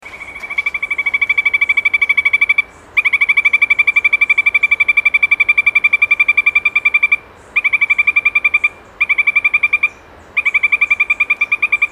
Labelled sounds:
White-crowned Tapaculo (Scytalopus atratus)
- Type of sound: song
- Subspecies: atratus
- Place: La Guatemala, along the Rio Zuñag, Tungurahua, Ecuador
- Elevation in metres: 1250
- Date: 2010-08-06 09:00